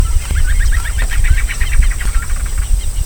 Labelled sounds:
Chotoy Spinetail (Schoeniophylax phryganophilus)
- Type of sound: song
- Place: Lagoa de Sombrio, Balneário Gaivota, State of Santa Catarina, Brazil
- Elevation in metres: 0
- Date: 2015-07-05 14:00
- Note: Field with sawgrass and bulsrushes. Surroundings of Sombrio lagoon. With Rafael Romagna, Ale Bianco and Caroline Freitas